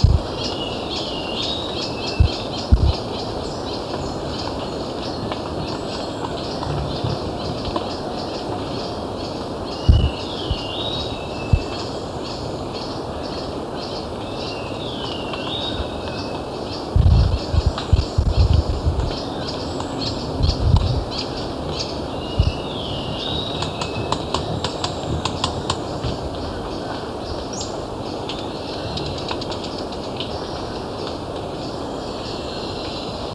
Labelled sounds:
Green Hermit (Phaethornis guy)
- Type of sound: song